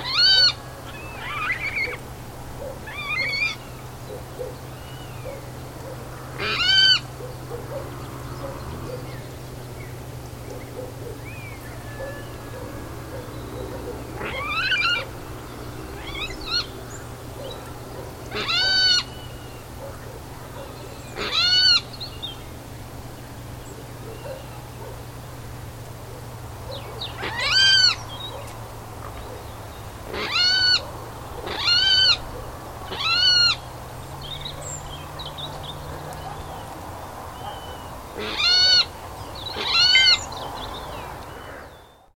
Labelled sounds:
Water Rail (Rallus aquaticus)
- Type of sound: call